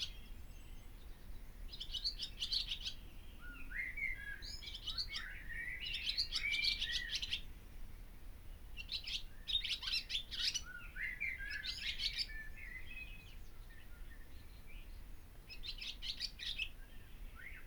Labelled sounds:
Barn Swallow (Hirundo rustica)
- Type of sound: song